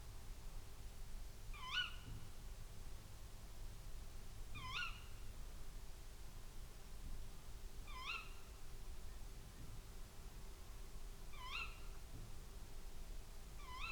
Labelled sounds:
Tawny Owl (Strix aluco)
- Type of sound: call
- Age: adult
- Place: Ryedale District (near Helperthorpe), North Yorkshire, England, United Kingdom
- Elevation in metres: 70
- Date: 2020-04-29 21:34
- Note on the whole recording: Tawny owl call ... xlr mics in a SASS on tripod to Zoom H5 ... not filtered ... background noise ... taken from extended recording